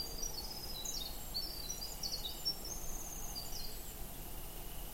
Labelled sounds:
Winter Wren (Troglodytes hiemalis)
- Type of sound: song
- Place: Wood Buffalo (near Fort McMurray), Division No. 16, Alberta, Canada
- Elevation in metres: 260
- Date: 2016-05-23 22:30
- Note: I need help with this song. Thank you very much